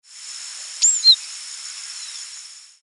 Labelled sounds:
Rufous-rumped Seedeater (Sporophila hypochroma)
- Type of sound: song
- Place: San Javier, Santa Fe, Argentina
- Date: 2004-11-30